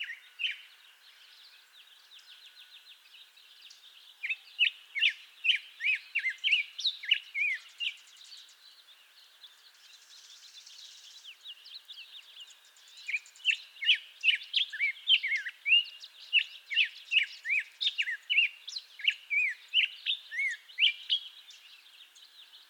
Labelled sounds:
Black-headed Grosbeak (Pheucticus melanocephalus)
- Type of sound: song